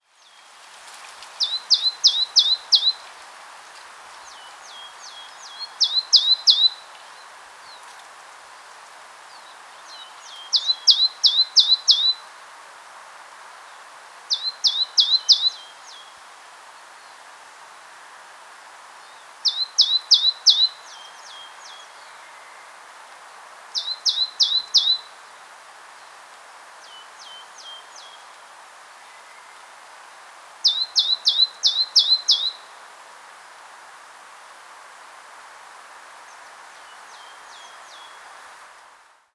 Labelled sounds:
Great Tit (Parus major)
- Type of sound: call, imitation
- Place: Tychy, Tychy, śląskie, Poland
- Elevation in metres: 260
- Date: 2019-02-26 15:00
- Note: Great Tit mimicry of Willow Tit song and real Willow Tit (bird seen) is singing in background , about 20 m farther! Mixed forest, high pass filter 2200 Hz. ZOOM H1